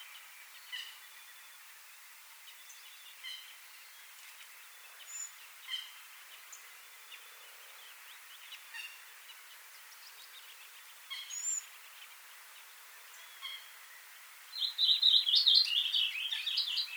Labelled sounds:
Black-backed Tanager (Stilpnia peruviana)
- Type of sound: call
- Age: adult
- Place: Rio João Mendes, Niterói, Rio de Janeiro, Brazil
- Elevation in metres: 0
- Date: 2020-07-24 07:37